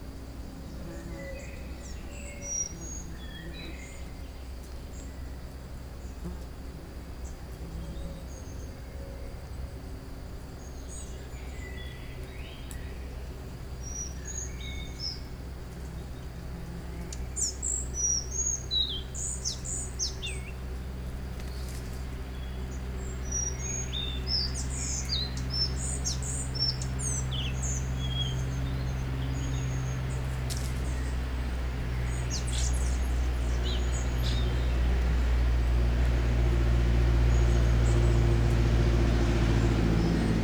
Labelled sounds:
Collared Flycatcher (Ficedula albicollis)